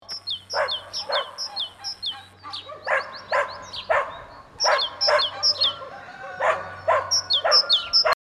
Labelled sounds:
Great Tit (Parus major)
- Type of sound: song
- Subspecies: major
- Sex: male
- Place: Toky, Pidvolochys'kyi district, Ternopil's'ka oblast, Ukraine
- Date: 2016-03-10 13:30
- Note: bird sang, and flew from branch